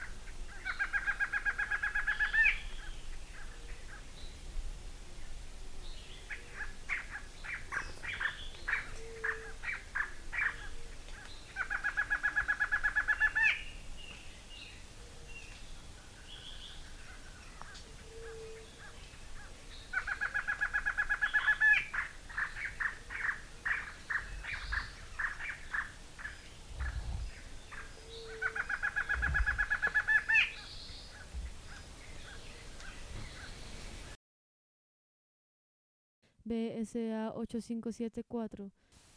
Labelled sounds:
Black-crowned Antshrike (Thamnophilus atrinucha)